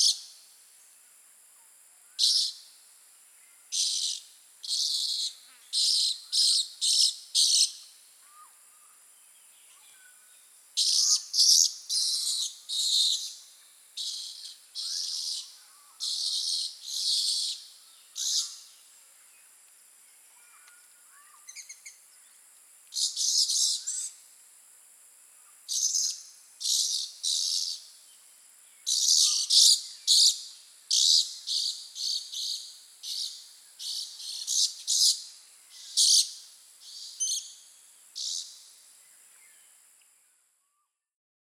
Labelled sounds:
Cardinal Lory (Pseudeos cardinalis)
- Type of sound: call